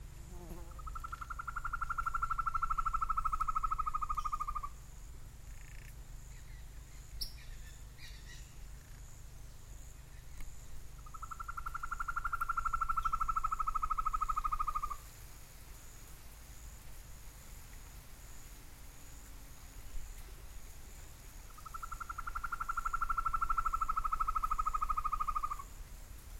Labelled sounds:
Masked Antpitta (Hylopezus auricularis)
- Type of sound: song
- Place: Puerto Hamburgo, Riberalta, Beni, Bolivia
- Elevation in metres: 155
- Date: 2011-09-14 15:47
- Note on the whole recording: Individual #1. After playback. Distance to mic. 8m, watched singing on horizontal branch 1m above ground